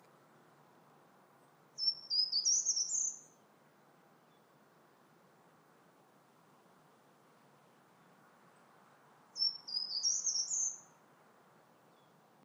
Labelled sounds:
Short-toed Treecreeper (Certhia brachydactyla)
- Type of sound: song
- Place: Dahme-Spreewald (near Heidesee), Brandenburg, Germany
- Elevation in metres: 50
- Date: 2022-03-09 07:57